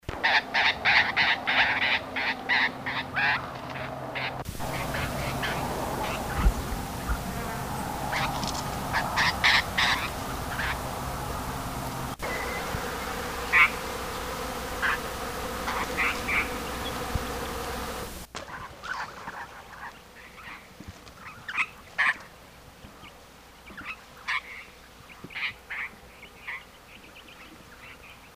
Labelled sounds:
Regent Parrot (Polytelis anthopeplus)
- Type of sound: call
- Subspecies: monarchoides
- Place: Hattah-Kulkyne NP, Australia
- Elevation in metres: 60
- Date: 1993-12-09
- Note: Birds were feeding. Middle two cuts are amplified and therefore noisy